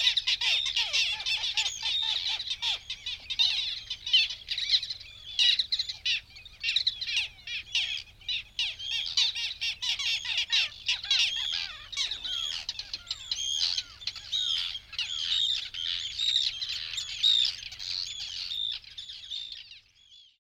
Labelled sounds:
Little Gull (Hydrocoloeus minutus)